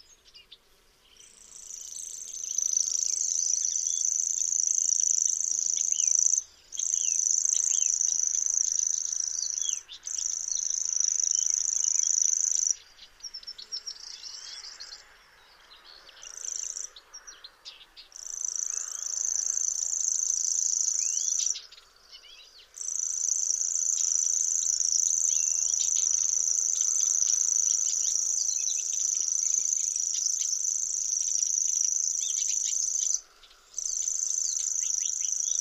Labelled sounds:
Common Grasshopper Warbler (Locustella naevia)
- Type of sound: song